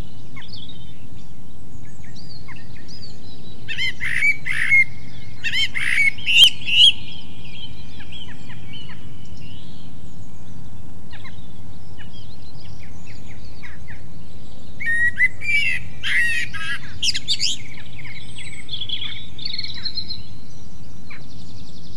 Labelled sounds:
Common Blackbird (Turdus merula)
- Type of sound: song